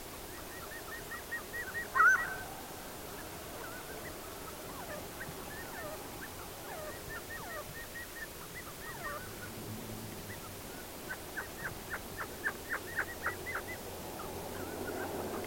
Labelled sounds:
Mountain Quail (Oreortyx pictus)
- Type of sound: call